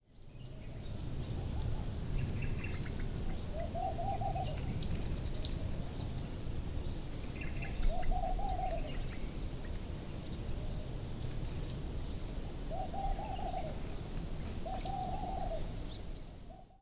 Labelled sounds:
Indian Silverbill (Euodice malabarica)
- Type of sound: song
- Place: Wadi Shis, Oman
- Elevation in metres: 320
- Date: 2022-02-14 09:00